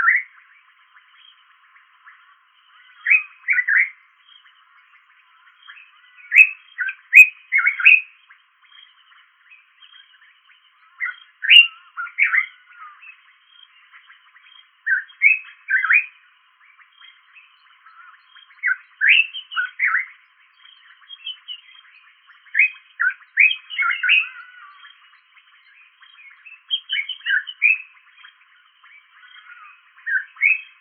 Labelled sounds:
Dark-capped Bulbul (Pycnonotus tricolor)
- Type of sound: call